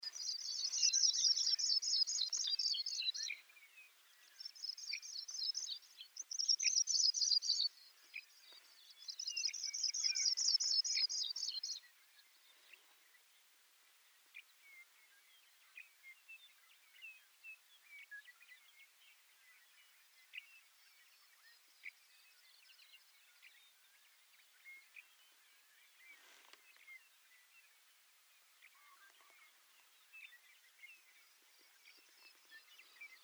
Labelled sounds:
Sprague's Pipit (Anthus spragueii)
- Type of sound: flight song
- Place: Grasslands National Park of Canada (near Val Marie), Division No. 4, Saskatchewan, Canada
- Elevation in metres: 800
- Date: 2014-06-07 07:08